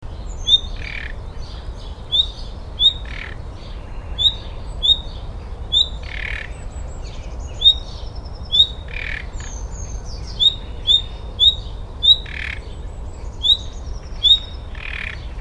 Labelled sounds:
Common Nightingale (Luscinia megarhynchos)
- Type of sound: call
- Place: Szczecin, West Pomerania, Poland
- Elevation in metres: 30
- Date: 2014-06-08 10:00